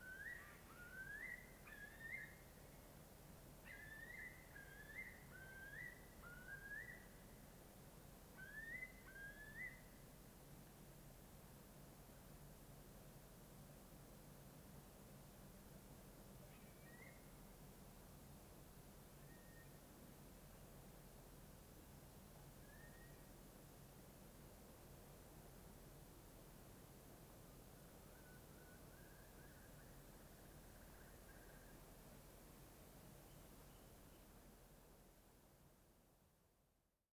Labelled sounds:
Eurasian Curlew (Numenius arquata)
- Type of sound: nocturnal flight call
- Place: Rùm, Highland Council, Scotland, United Kingdom
- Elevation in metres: 10
- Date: 2021-07-12 23:20